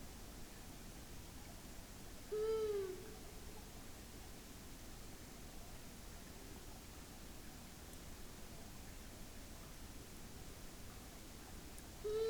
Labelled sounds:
Long-eared Owl (Asio otus)
- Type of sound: song